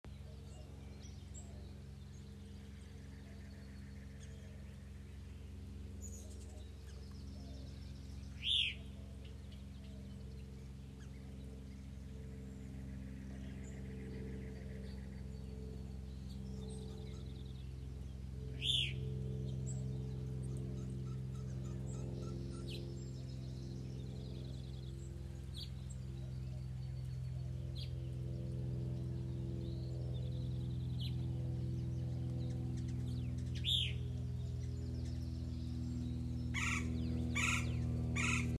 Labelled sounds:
Cassin's Kingbird (Tyrannus vociferans)
- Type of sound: call
- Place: Casa de San Pedro B&B, Hereford, Arizona, United States
- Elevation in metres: 1300
- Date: 2020-04-04 07:00